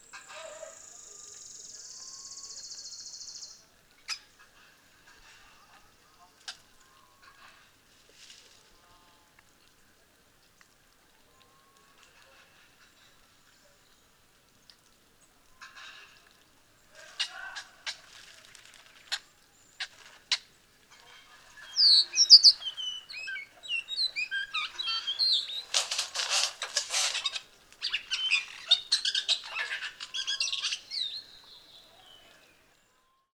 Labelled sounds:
Blue Whistling Thrush (Myophonus caeruleus)
- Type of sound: call